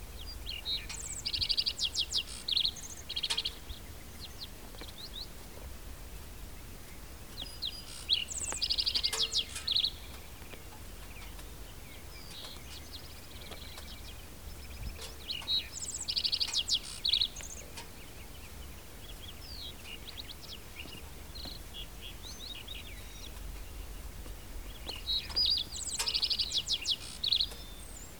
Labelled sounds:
Lark Sparrow (Chondestes grammacus)
- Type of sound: song
- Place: Cone Mtn BBS, Las Animas County, Colorado, United States
- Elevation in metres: 1700
- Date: 2018-06-21 05:30